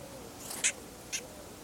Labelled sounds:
Trumpeter Finch (Bucanetes githagineus)
- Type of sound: flight call, nocturnal flight call
- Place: Province de Boulemane, Fès-Meknès, Morocco
- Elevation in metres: 950
- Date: 2020-06-16 06:00